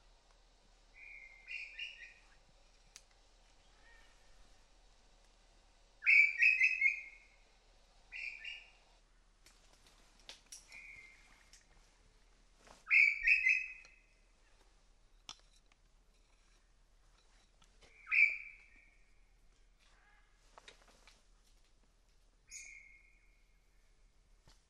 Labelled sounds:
Brown Tinamou (Crypturellus obsoletus)
- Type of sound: song